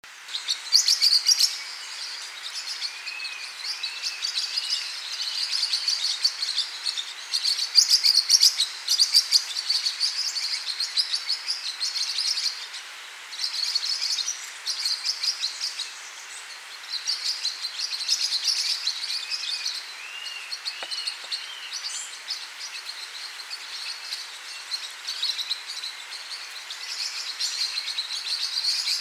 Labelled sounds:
Cobalt-rumped Parrotlet (Forpus xanthopterygius)
- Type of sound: call
- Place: 6km north of Perequê, RJ, Brazil
- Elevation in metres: 20
- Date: 2001-10-25 11:08
- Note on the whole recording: edge of humid forest - 6-10 birds in a 25m tall tree